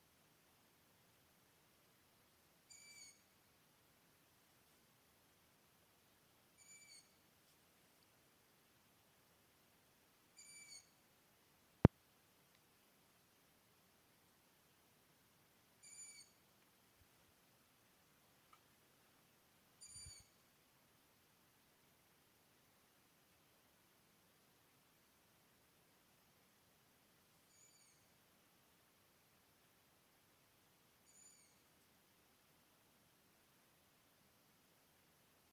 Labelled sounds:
Long-eared Owl (Asio otus)
- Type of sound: begging call